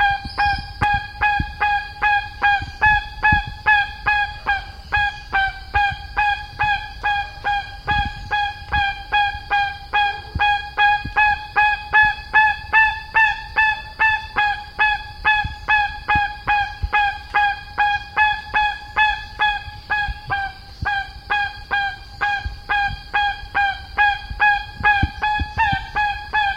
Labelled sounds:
Crested Guan (Penelope purpurascens)
- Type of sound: call